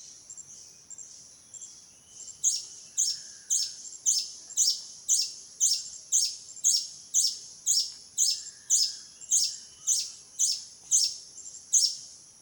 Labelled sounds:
Long-billed Hermit (Phaethornis longirostris)
- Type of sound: song